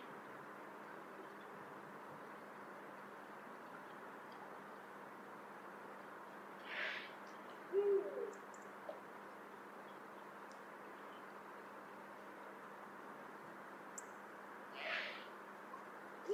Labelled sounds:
Eurasian Eagle-Owl (Bubo bubo)